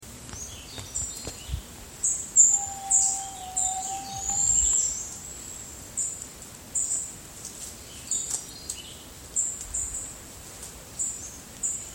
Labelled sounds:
Slaty-breasted Tinamou (Crypturellus boucardi)
- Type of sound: song
- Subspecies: boucardi
- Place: Catemaco, Veracruz, Mexico
- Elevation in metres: 420
- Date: 2017-04-14 13:56
- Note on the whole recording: Same bird as XC411899